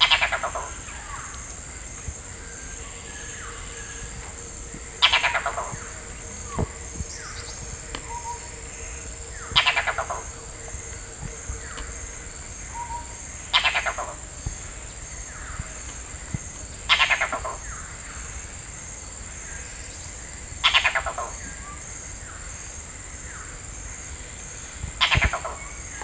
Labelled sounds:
Red-bearded Bee-eater (Nyctyornis amictus)
- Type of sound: song